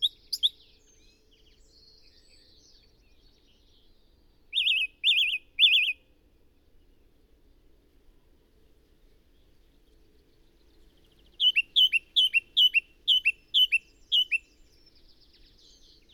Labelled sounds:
Song Thrush (Turdus philomelos)
- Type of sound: song